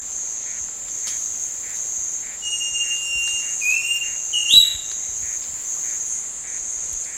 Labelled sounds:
Brown-winged Schiffornis (Schiffornis turdina)
- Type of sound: song
- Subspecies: amazonum
- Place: Junglaven area, Amazonas, Venezuela
- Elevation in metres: 100
- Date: 1993-11-01
- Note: ID certainty 100%. (Archiv. tape 5 side B track 29 seq. A)